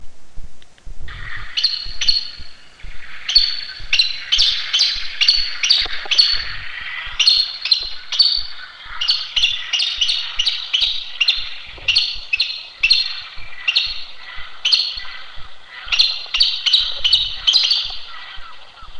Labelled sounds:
Many-banded Aracari (Pteroglossus pluricinctus)
- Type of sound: song
- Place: Caura - Las Trincheras, Venezuela
- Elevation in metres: 150